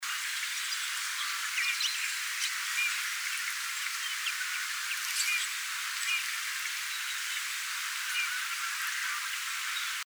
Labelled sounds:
Eurasian Bullfinch (Pyrrhula pyrrhula)
- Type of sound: call, flight call, migration, trekroep
- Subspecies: pyrrhula
- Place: Gebrande Kamp, Milsbeek, Netherlands
- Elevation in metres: 10
- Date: 2019-11-02 07:58